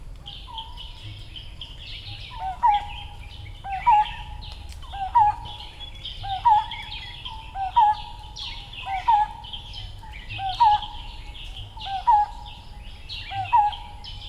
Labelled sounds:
Lineated Barbet (Psilopogon lineatus)
- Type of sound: song
- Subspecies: hodgsoni
- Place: Ta Prohm temple (outer N wall), Angkor Thom, Cambodia
- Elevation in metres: 30
- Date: 2012-02-05 10:14